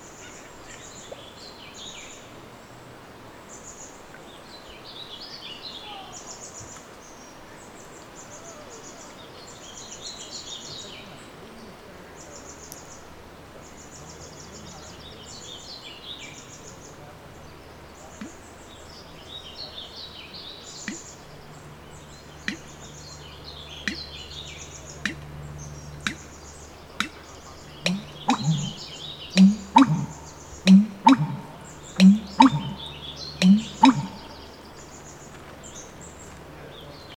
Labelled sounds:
American Bittern (Botaurus lentiginosus)
- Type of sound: song